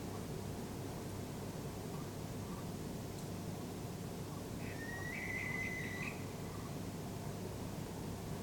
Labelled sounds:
Western Barn Owl (Tyto alba)
- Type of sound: nocturnal flight call
- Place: Moeskroen, Henegouwen, Waals Gewest, Belgium
- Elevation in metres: 30
- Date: 2020-06-19 03:10